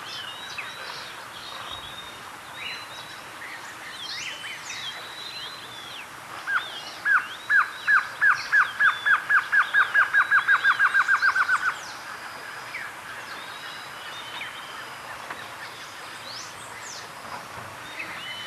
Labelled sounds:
Glossy Antshrike (Sakesphorus luctuosus)
- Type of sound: song